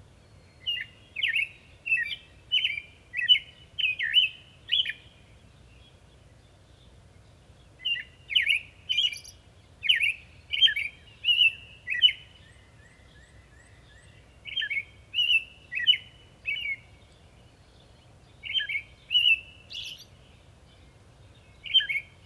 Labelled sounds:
American Robin (Turdus migratorius)
- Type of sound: dawn song